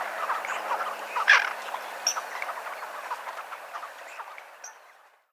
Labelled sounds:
Tufted Duck (Aythya fuligula)
- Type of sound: call
- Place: Lüscherz, Erlach, Bern, Switzerland
- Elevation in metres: 440
- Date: 2021-01-20 10:30